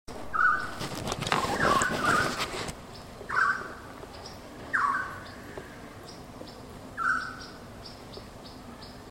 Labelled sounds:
New Britain Friarbird (Philemon cockerelli)
- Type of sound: call
- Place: Walindi, West New Britain Province, Papua New Guinea
- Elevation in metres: 20
- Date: 2014-08-02 10:30
- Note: Quite vocal but not always easy to see